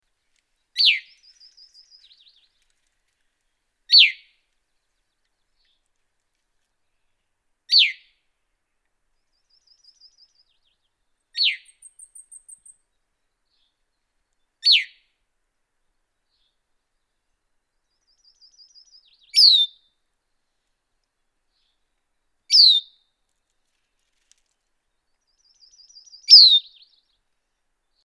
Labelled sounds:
Bicknell's Thrush (Catharus bicknelli)
- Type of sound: call
- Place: Saddleback Mountain, Franklin Co., Maine, United States
- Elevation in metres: 800
- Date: 2011-05-31 05:50
- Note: natural vocalization; two call types in this cut